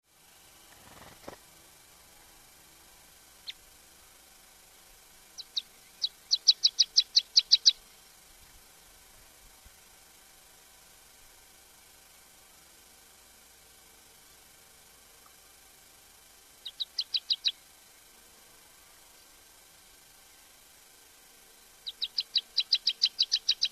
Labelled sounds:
Meadow Pipit (Anthus pratensis)
- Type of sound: song
- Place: Coastal meadows near Põgari-Sassi, Estonia
- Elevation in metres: 0
- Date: 2018-06-09 19:40